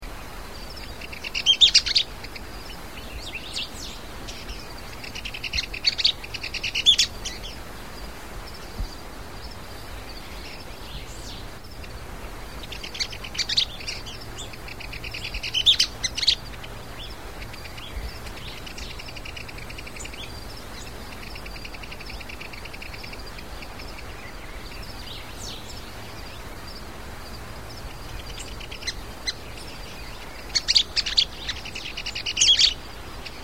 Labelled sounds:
Mouse-colored Tyrannulet (Phaeomyias murina)
- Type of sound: call
- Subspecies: wagae
- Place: Along road down to the Río Khatu; near Inquisivi, La Paz, Bolivia
- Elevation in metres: 2050
- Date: 1993-12-28 8:00
- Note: At least three birds. Near campsite at 2350 m